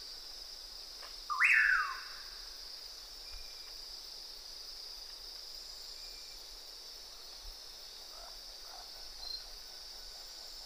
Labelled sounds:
Pauraque (Nyctidromus albicollis)